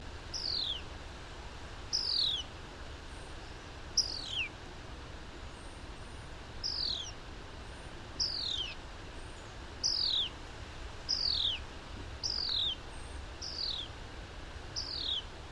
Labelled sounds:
House Wren (Troglodytes aedon)
- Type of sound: call
- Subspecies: brunneicollis
- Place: Mex DF entrance Desierto de los Leones, Mexico
- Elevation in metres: 2900
- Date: 2015-06-10 08:30